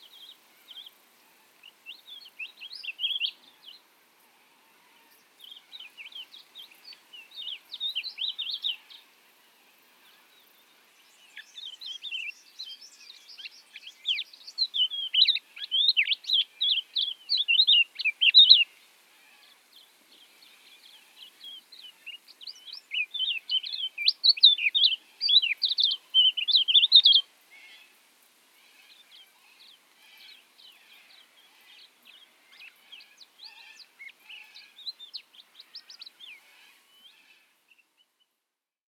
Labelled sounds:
Canary White-eye (Zosterops luteus)
- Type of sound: song